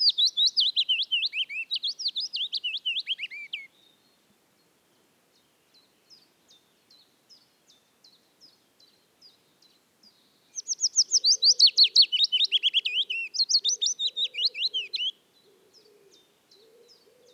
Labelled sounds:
Willow Warbler (Phylloscopus trochilus)
- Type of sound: song